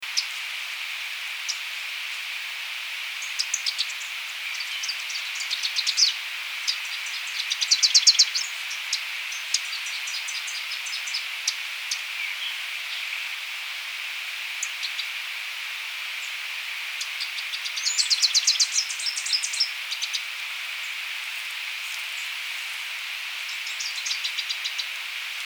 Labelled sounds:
Rufous-capped Warbler (Basileuterus rufifrons)
- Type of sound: call, song
- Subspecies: dugesi
- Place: Carretera 175/Tuxtepec-Oaxaca--Km 200-205, Oaxaca, Mexico
- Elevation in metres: 1900
- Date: 2015-03-31 10:14